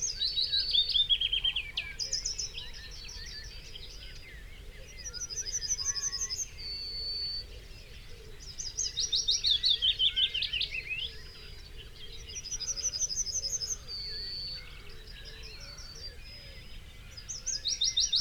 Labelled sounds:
Willow Warbler (Phylloscopus trochilus)
- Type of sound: song